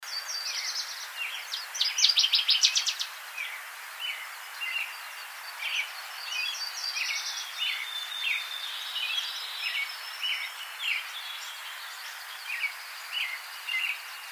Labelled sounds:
Northern Waterthrush (Parkesia noveboracensis)
- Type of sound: song
- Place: Elsen's Hill, DuPage County, Illinois, United States
- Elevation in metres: 240
- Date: 2016-04-27 07:17